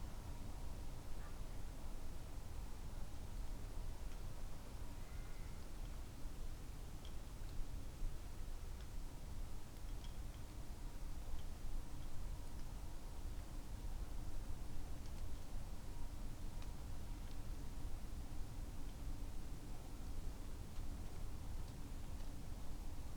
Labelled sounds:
Tawny Owl (Strix aluco)